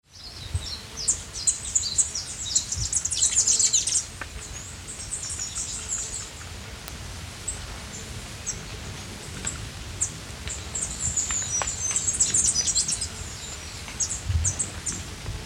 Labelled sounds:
Masked Flowerpiercer (Diglossa cyanea)
- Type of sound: song
- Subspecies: cyanea
- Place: Bolívar: 10 km NW Salinas, Ecuador
- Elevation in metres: 3200
- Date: 1995-02-04 06:23